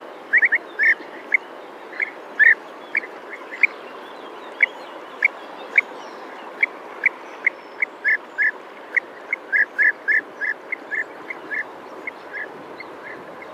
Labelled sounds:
European Bee-eater (Merops apiaster)
- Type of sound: flight call
- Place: Arcille, Grosseto, Italy
- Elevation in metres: 50
- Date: 2010-05-06 12:00
- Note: Some birds are flying near the nests. Background: water flow in the river